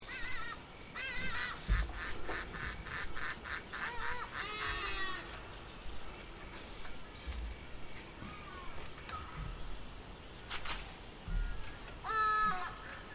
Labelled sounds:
Hadada Ibis (Bostrychia hagedash)
- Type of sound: song
- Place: Lobeke National Park, Gran Savanna, platform, Cameroon
- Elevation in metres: 400
- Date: 2019-03-14 16:30